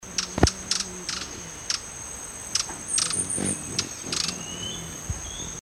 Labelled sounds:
Rufous-tailed Hummingbird (Amazilia tzacatl)
- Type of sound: call
- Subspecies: jucunda
- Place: Esmeraldas: Canandé, Ecuador
- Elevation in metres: 350
- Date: 2007-03-24 14:15